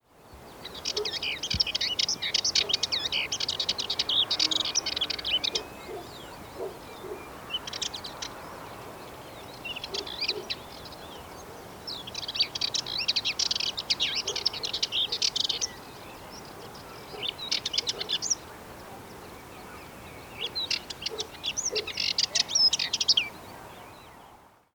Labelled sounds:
Sardinian Warbler (Curruca melanocephala)
- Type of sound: song
- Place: Cabanas de Tavira (near Cabanas), Tavira, Faro, Portugal
- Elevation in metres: 0
- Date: 2020-04-22 20:12